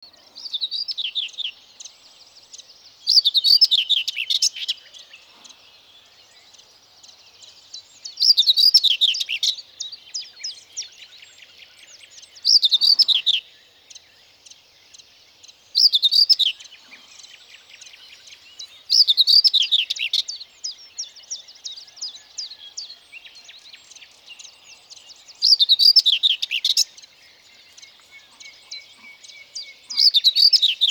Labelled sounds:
Common Whitethroat (Curruca communis)
- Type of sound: song
- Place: Cinqueux, Oise, Picardy, France
- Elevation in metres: 30
- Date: 1993-05-25 07:00